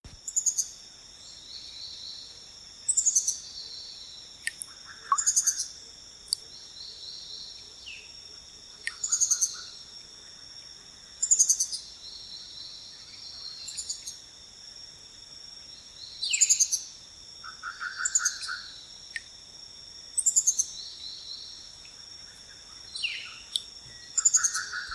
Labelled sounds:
Cassin's Flycatcher (Muscicapa cassini)
- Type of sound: call
- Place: Bakoumba, Lekoko, Haut-Ogooue, Gabon
- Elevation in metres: 600
- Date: 2021-09-14 07:21